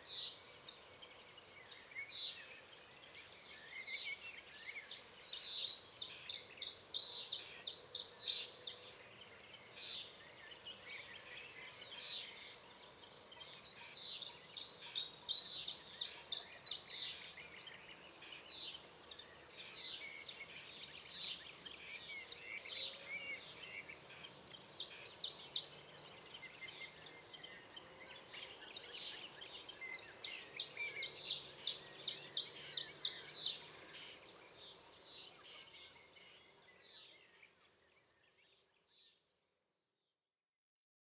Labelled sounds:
Common Chiffchaff (Phylloscopus collybita)
- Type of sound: song